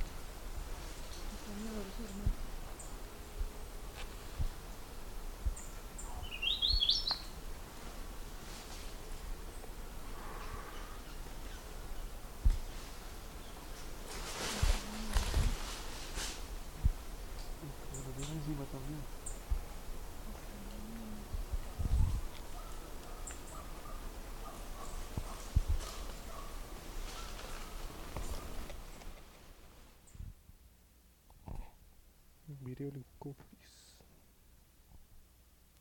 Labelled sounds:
Brown-capped Vireo (Vireo leucophrys)